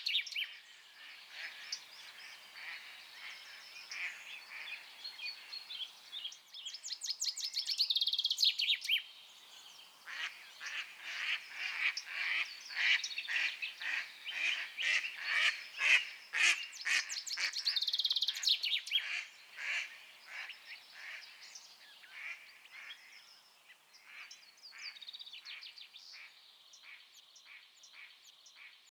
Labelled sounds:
Mallard (Anas platyrhynchos)
- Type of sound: flight call